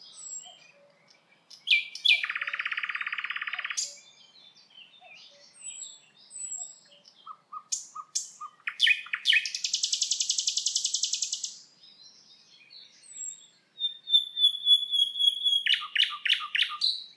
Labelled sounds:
Thrush Nightingale (Luscinia luscinia)
- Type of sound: song
- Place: Oder-Spree (near Storkow), Brandenburg, Germany
- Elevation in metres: 40
- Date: 2022-05-25 04:37